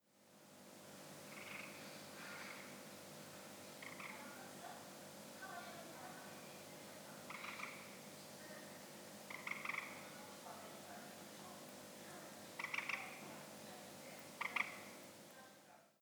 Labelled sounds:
Common Moorhen (Gallinula chloropus)
- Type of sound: nocturnal flight call
- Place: Cordes-sur-Ciel, Tarn, Occitanie, France
- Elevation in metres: 280
- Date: 2020-04-18 22:15